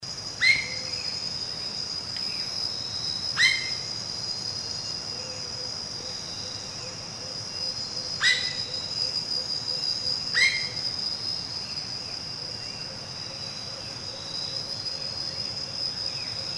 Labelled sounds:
Yellow-bibbed Lory (Lorius chlorocercus)
- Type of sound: call
- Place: mid Baranaigasi Ridge, Makira, Solomon Islands
- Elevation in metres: 550
- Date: 2006-12-05 05:45
- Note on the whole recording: Not seen. Tape ref. A 305-318